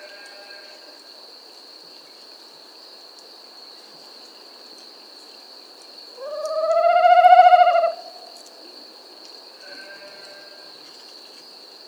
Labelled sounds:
Tawny Owl (Strix aluco)
- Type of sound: song